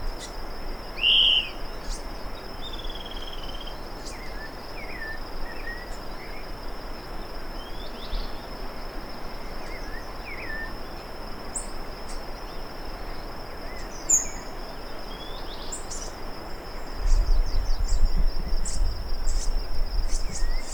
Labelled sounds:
Yellow-bellied Elaenia (Elaenia flavogaster)
- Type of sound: call
- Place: Finca La Garantía, Vereda Brisas del Tonce, Chameza, Casanare, Colombia
- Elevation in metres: 1500
- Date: 2015-04-10 09:20